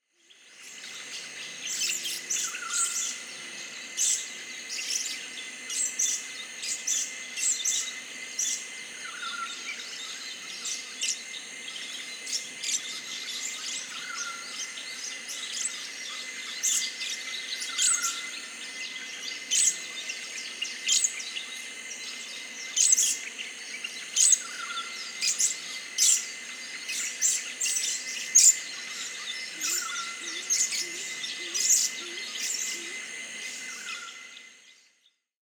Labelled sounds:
Little Lorikeet (Parvipsitta pusilla)
- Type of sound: call
- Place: Wetherby Rd, Mareeba Shire, Queensland, Australia
- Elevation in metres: 400
- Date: 2020-01-15 10:00